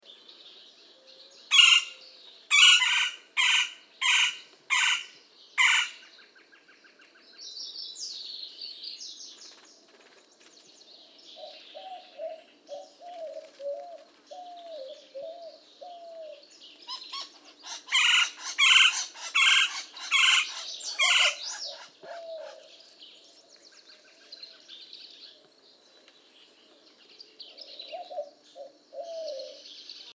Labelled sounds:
Gila Woodpecker (Melanerpes uropygialis)
- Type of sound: call, duet
- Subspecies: uropygialis
- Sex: female, male
- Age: adult
- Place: San Bernardino National Wildlife Refuge, Cochise County, Arizona, United States
- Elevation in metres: 1100
- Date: 2020-06-21 08:08
- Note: two outbursts of duet calling amongst a family group of four; 15 m up in cottonwoods